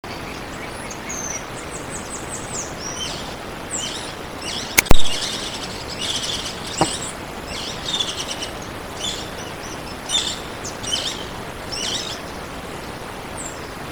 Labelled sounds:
Boat-billed Flycatcher (Megarynchus pitangua)
- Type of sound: call
- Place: Frei Caneca, Pernambuco, Brazil
- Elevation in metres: 600
- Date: 2016-11-13 12:24
- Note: on a clearing adjacent to an artificial lake and mature forest